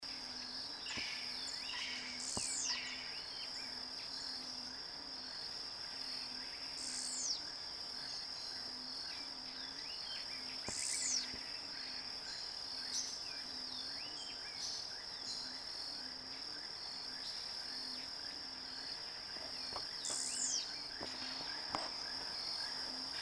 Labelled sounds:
Blue-black Grassquit (Volatinia jacarina)
- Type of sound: song
- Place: Rio Bravo Research Area, Orange Walk Dist., Belize
- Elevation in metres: 100
- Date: 1994-03-01
- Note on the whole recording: Natural song of male at road edge